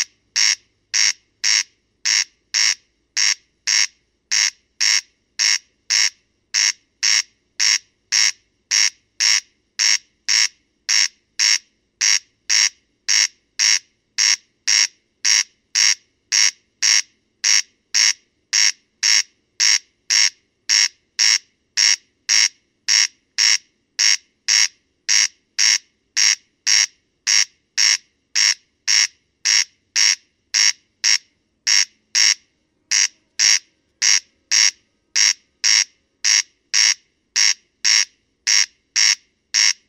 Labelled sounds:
Corn Crake (Crex crex)
- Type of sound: song